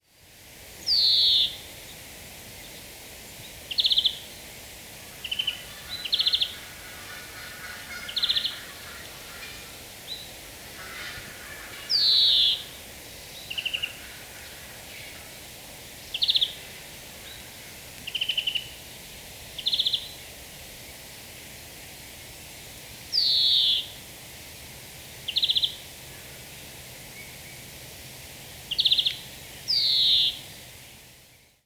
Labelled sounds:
European Greenfinch (Chloris chloris)
- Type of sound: song
- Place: Gothenburg, Gothenburg Municipality, Västra Götaland County, Sweden
- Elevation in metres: 90
- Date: 2022-03-15 08:30